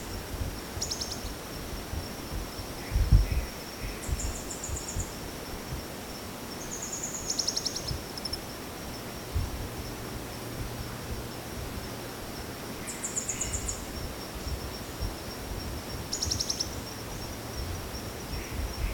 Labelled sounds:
Bay-ringed Tyrannulet (Phylloscartes sylviolus)
- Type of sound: song
- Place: Parque Provincial Cruce Caballero, Misiones, Argentina
- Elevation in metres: 650
- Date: 2019-03-24 10:30
- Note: En las cercanías del área del sendero de la Caña fistula gigante (Peltophorum dubium) Near the trail area of the Giant Reed fistula (Peltophorum dubium)